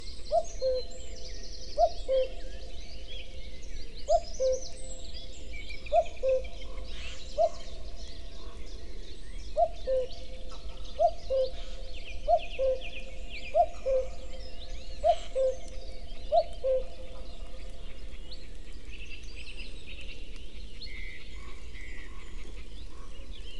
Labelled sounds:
Common Cuckoo (Cuculus canorus)
- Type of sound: call, song
- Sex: male
- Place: Bishops Wood, near Chipnall, Shropshire/Staffordshire, England, United Kingdom
- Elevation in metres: 140
- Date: 2020-05-13 05:30